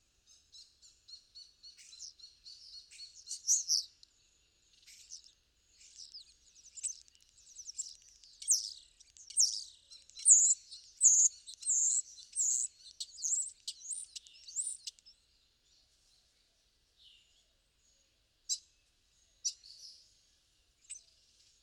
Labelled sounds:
Common Starling (Sturnus vulgaris)
- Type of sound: song
- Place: Los Mochis, Ahome, Sinaloa, Mexico
- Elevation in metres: 10
- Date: 2020-01-31 07:30